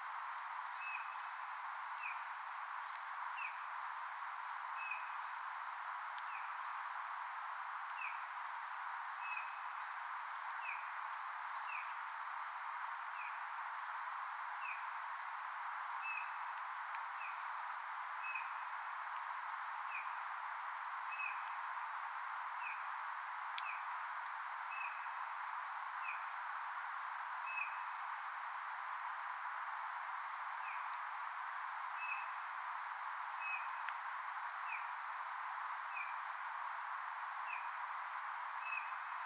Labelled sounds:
Eurasian Bullfinch (Pyrrhula pyrrhula)
- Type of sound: call